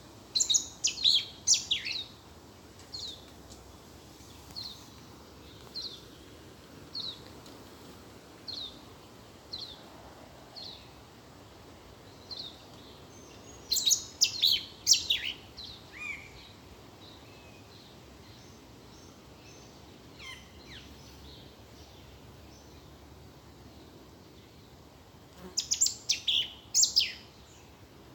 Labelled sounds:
Lemon-bellied Flyrobin (Microeca flavigaster)
- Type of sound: song
- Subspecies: flavigaster
- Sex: male
- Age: adult
- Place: Moth Block (Casuarina Coastal Reserve Land Care Group) (near Tiwi), Darwin Municipality, Northern Territory, Australia
- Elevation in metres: 10
- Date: 2021-09-10 08:06